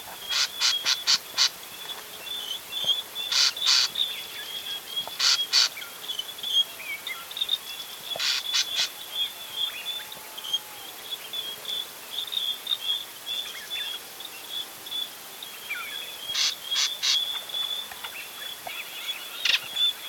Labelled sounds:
Marsh Warbler (Acrocephalus palustris)
- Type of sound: alarm call
- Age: adult
- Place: City of Matlosana (near Klerksdorp), Southern DC, North West, South Africa
- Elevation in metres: 1400
- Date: 2021-03-28 15:00